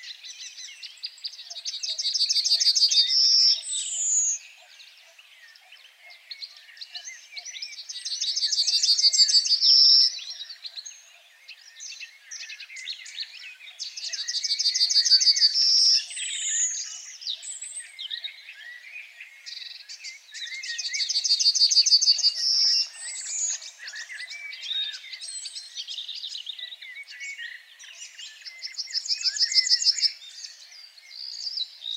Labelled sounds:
Yellowhammer (Emberiza citrinella)
- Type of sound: song